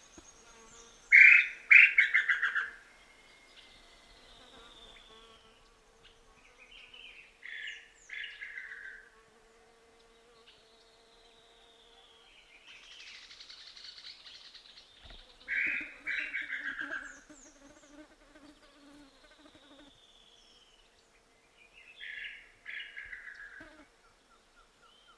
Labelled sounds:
Tataupa Tinamou (Crypturellus tataupa)